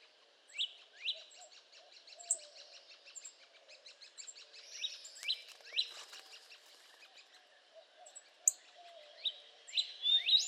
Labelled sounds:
Happy Wren (Pheugopedius felix)
- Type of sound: song